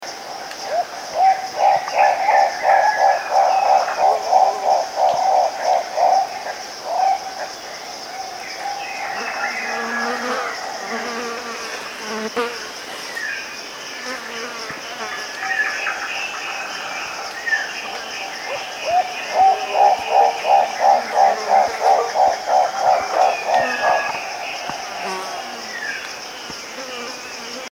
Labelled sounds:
Guinea Turaco (Tauraco persa)
- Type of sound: song
- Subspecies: persa
- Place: Kalakpa Forest, Ghana
- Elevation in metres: 70
- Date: 2016-04-18